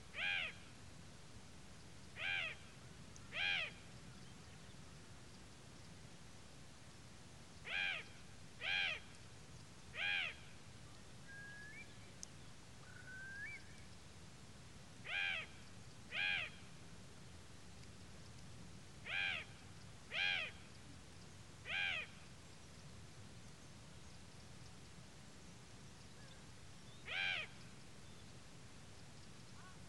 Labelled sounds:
Northern Raven (Corvus corax)
- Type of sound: call